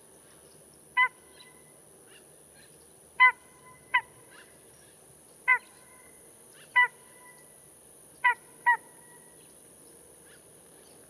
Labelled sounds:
Pied-billed Grebe (Podilymbus podiceps)